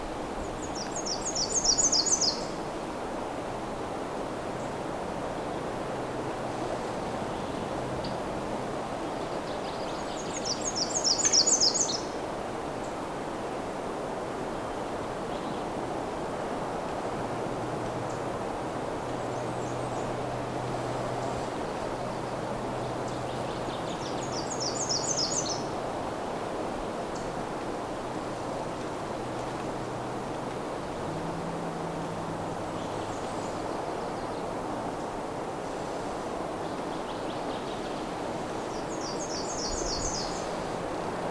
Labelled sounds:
Nashville Warbler (Leiothlypis ruficapilla)
- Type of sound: song
- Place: Boy Scout Road, Oquossoc, Franklin County, Maine, United States
- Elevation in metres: 460
- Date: 2018-05-25 11:08
- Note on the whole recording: Song recorded while the bird was in a tamarack at a range of about 15 meters. Recorded in windy conditions. Equipment: Sony PCM-M10 and a Sennheiser ME67. Edits to the file: trimmed and normalized to -3 dB